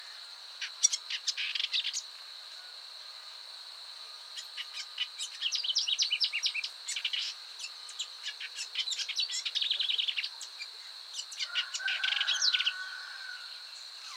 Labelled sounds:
House Wren (Troglodytes aedon)
- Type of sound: song
- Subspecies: musculus
- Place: Totontepec Villa de Morelos, Totontepec Villa de Morelos, Oaxaca, Mexico
- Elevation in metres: 1800
- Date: 2022-09-05 08:31